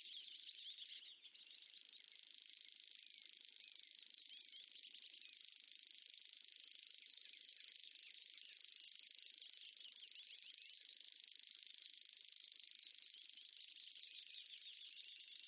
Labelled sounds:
Common Grasshopper Warbler (Locustella naevia)
- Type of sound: song